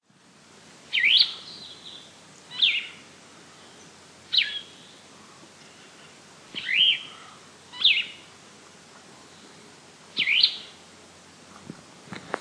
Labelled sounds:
Plumbeous Vireo (Vireo plumbeus)
- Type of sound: song
- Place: Juan Miller Campground, Greenlee County, Arizona, United States
- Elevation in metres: 1800
- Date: 2017-09-04 07:23
- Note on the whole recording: eBird checklist